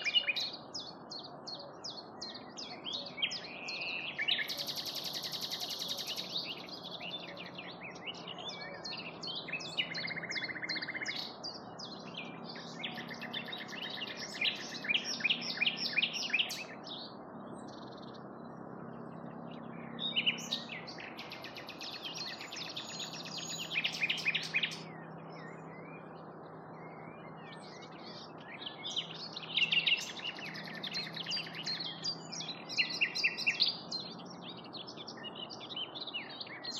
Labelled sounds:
Common Nightingale (Luscinia megarhynchos)
- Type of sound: song